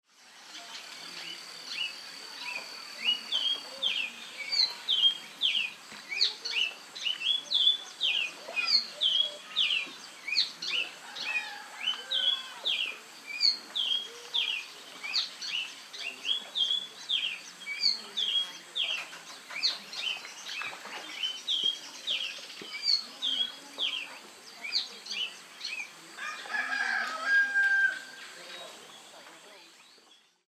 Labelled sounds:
Large-billed Gerygone (Gerygone magnirostris)
- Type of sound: song
- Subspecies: affinis
- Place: Hauna (Yauenian), East Sepik Province, Papua New Guinea
- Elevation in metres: 45
- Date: 2010-06-13 06:30
- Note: In a small tree on a riverbank in the village